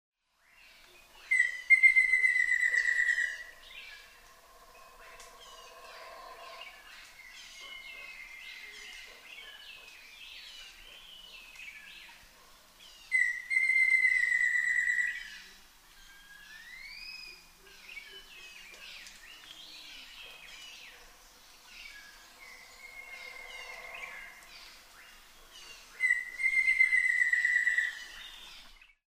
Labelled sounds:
Mayan Antthrush (Formicarius moniliger)
- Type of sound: song
- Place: PN Yaxhá, Petén, Guatemala
- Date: 2024-02-20 07:00